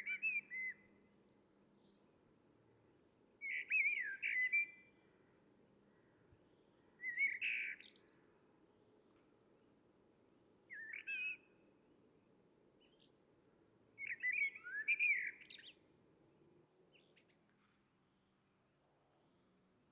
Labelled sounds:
Common Blackbird (Turdus merula)
- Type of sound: song